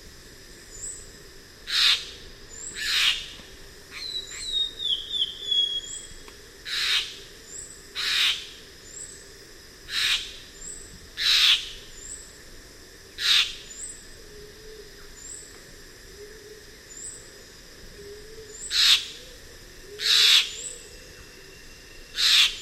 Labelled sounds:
Hair-crested Drongo (Dicrurus hottentottus)
- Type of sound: call